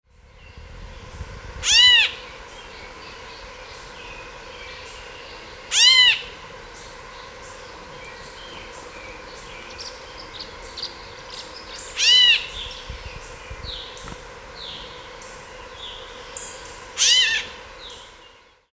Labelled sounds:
Grey Catbird (Dumetella carolinensis)
- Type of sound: call
- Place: Old Cut, Long Point, Norfolk County, Ontario, Canada
- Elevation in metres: 170
- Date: 2012-05-23 21:00
- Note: Warm, calm early summer evening